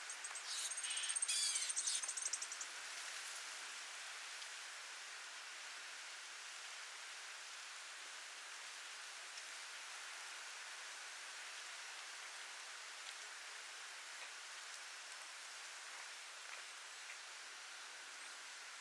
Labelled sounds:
Rusty-browed Warbling Finch (Microspingus erythrophrys)